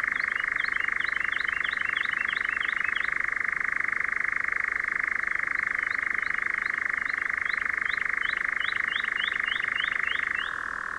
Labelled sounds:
European Nightjar (Caprimulgus europaeus)
- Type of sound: song